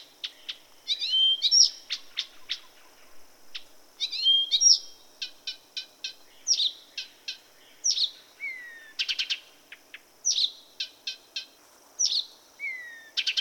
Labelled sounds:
Blyth's Reed Warbler (Acrocephalus dumetorum)